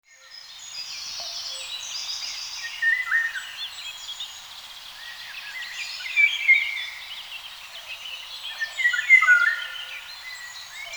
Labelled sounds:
Eurasian Golden Oriole (Oriolus oriolus)
- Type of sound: song
- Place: Broekpolder, Vlaardingen, Netherlands
- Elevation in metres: 0
- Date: 2012-06-02 08:16